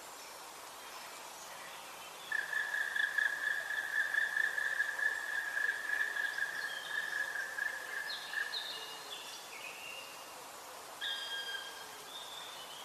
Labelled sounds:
Black Woodpecker (Dryocopus martius)